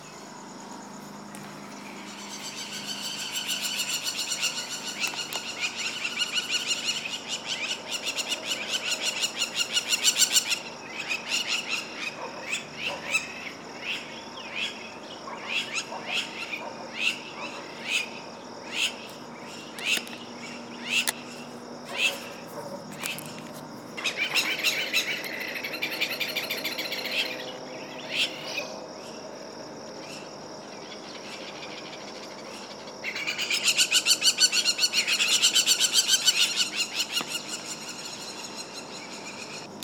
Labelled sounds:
Crowned Lapwing (Vanellus coronatus)
- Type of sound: call
- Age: juvenile
- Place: Fleurdal suburb garden, Bloemfontein, Free State, South Africa
- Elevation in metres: 1500
- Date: 2023-02-21 19:30
- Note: Interaction between adults and 4 immature birds